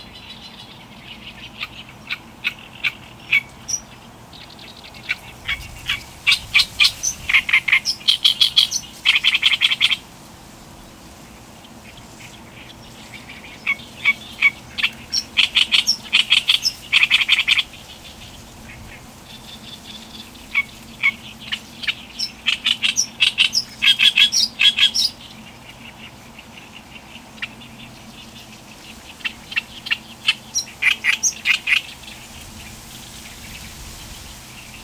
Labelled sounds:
Oriental Reed Warbler (Acrocephalus orientalis)
- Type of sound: song